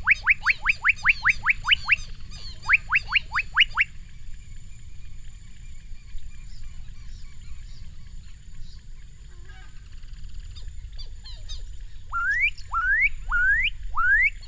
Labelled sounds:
Black-capped Donacobius (Donacobius atricapilla)